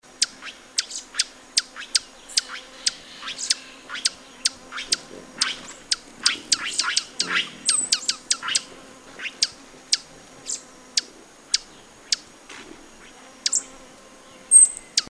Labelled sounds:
Swallow-tailed Hummingbird (Eupetomena macroura)
- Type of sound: canto
- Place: RPPN Estação Veracel, Porto Seguro-BA, Bahia, Brazil
- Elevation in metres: 80
- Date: 2016-09-14 07:55
- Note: remarks:Adulto; habitat:Mata Atlântica; recorder:Sony PCM-M10; microphone:Sennheiser ME-066; volume setting:6.; weather:Ensolarado